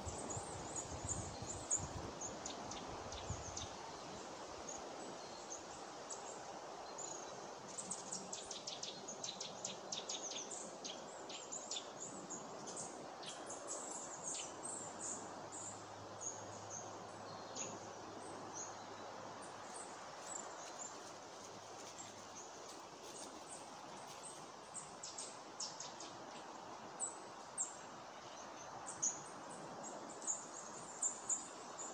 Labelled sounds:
Eurasian Nuthatch (Sitta europaea)
- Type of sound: call